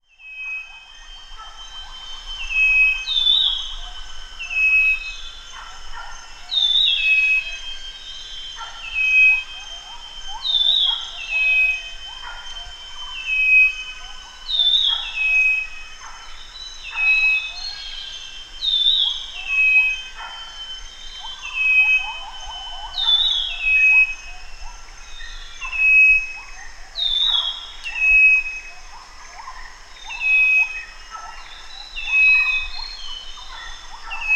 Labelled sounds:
Striped Wren-Babbler (Kenopia striata)
- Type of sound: song
- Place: Danum Valley, Sabah, Borneo, Malaysia
- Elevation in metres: 300